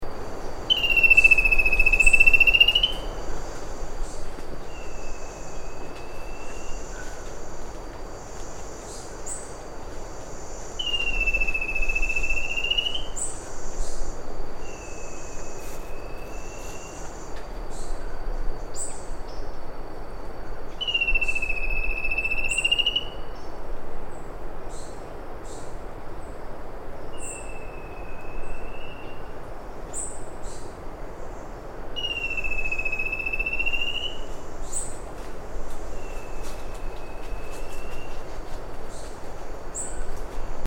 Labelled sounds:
Rufous-capped Antthrush (Formicarius colma)
- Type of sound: song
- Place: Green Trail, Reserva Ecológica de Guapiaçu, RJ, Brazil
- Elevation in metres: 170
- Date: 2014-08-30 13:44